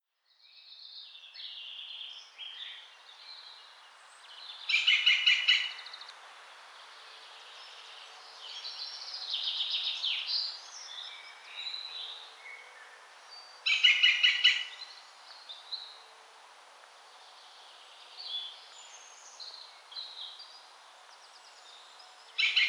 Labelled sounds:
European Green Woodpecker (Picus viridis)
- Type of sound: alarm call
- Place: Doetinchem, Doetinchem, Gelderland, Netherlands
- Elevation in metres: 20
- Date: 2018-06-14 07:08